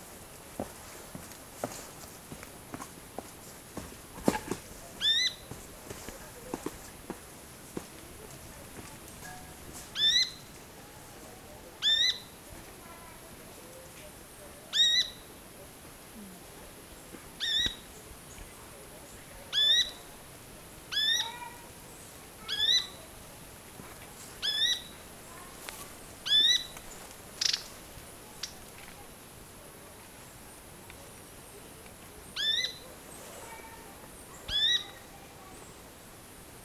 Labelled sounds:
Rufous Spinetail (Synallaxis unirufa)
- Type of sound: call